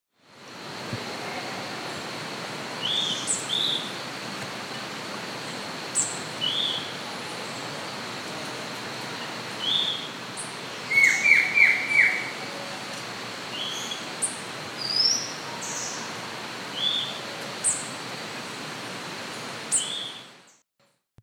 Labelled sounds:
Cocoa Woodcreeper (Xiphorhynchus susurrans)
- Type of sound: call
- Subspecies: susurrans
- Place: Asa Wright Nature Centre, Trinidad & Tobago
- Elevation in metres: 280
- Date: 2019-02-16 11:00
- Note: Natural call from unseen bird in disturbed second growth woodland along lodge driveway